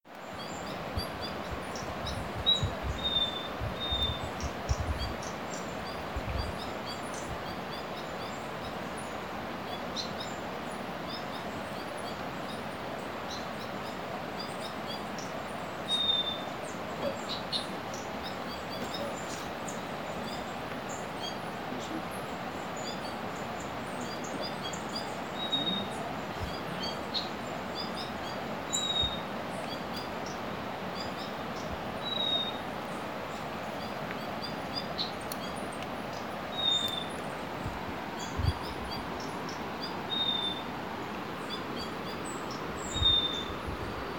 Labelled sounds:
Yellow-collared Chlorophonia (Chlorophonia flavirostris)
- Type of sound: call
- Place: El Carmen de Atrato, Chocó, Colombia
- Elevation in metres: 1900
- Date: 2018-06-14 08:15